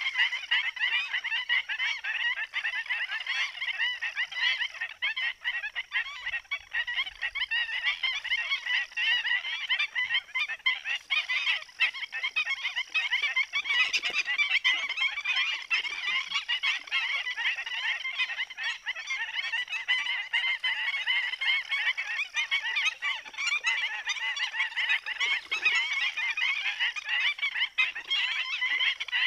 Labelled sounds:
Black-winged Stilt (Himantopus himantopus)